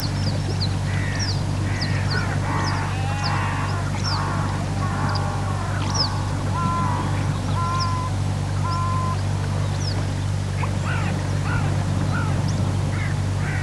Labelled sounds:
Western Yellow Wagtail (Motacilla flava)
- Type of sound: flight call
- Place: Ireland (near Ballyvoge), Cork, County Cork, Ireland
- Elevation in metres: 50
- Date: 2021-09-11 07:30